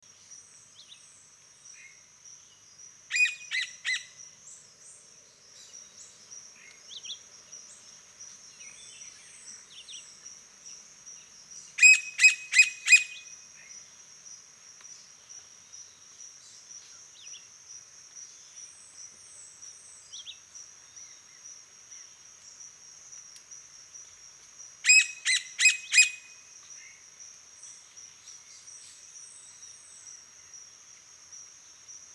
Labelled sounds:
Blond-crested Woodpecker (Celeus flavescens)
- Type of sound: song
- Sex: male
- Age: adult
- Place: Uruçuca, Uruçuca, Bahia, Brazil
- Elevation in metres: 150
- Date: 2021-01-23 06:30